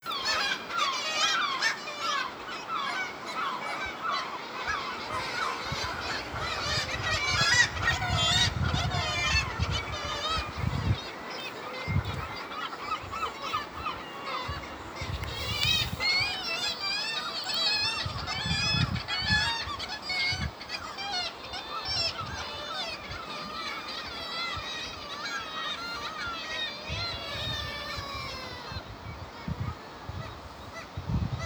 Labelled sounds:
Black-legged Kittiwake (Rissa tridactyla)
- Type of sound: call
- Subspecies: tridactyla
- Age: adult
- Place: Staithes, Redcar and Cleveland, England, United Kingdom
- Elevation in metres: 10
- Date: 2023-06-14 17:48